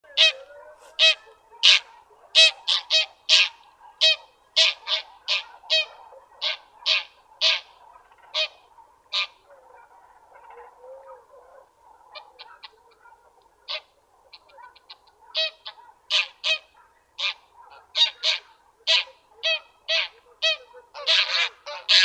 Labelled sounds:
Greylag Goose (Anser anser)
- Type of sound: call, sound of wings
- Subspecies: anser
- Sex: female, male
- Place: Gmina Zatory (near Burlaki), pułtuski, mazowieckie, Poland
- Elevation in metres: 70
- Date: 2014-02-21 16:30
- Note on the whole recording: Pair of birds on the Otters